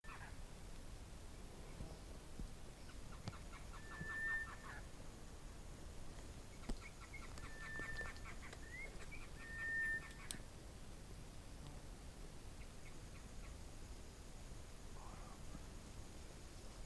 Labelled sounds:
Brown Illadopsis (Illadopsis fulvescens)
- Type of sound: alarm call, call
- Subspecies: moloneyana
- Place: Kalakpa Forest, Ghana
- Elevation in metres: 70
- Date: 2022-04-09 09:30